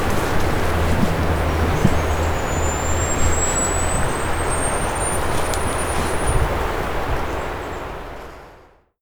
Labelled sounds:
Barred Fruiteater (Pipreola arcuata)
- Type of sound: song
- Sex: male
- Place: Hacienda El Bosque, Manizales, Caldas, Colombia
- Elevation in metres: 3100
- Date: 2020-01-27 09:00